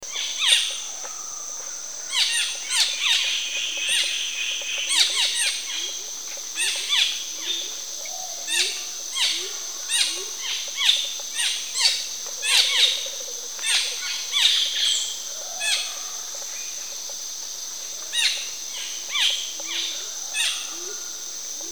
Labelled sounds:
Metallic Starling (Aplonis metallica)
- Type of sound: call
- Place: Biak, Indonesia
- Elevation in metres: 70
- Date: 2019-08-22 08:55